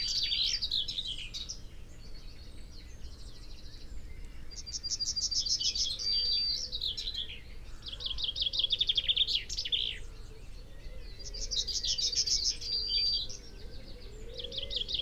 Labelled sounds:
Common Whitethroat (Curruca communis)
- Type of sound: song